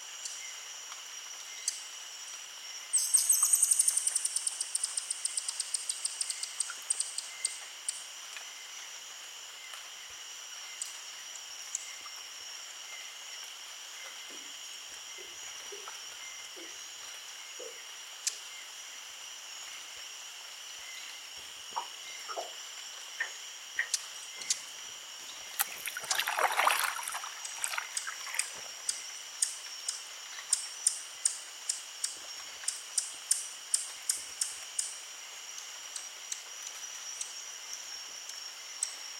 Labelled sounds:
Crimson Topaz (Topaza pella)
- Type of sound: call, flight call
- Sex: male
- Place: Regina, Rivière de la Manaré, French Guiana
- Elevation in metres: 50
- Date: 2019-04-19 08:00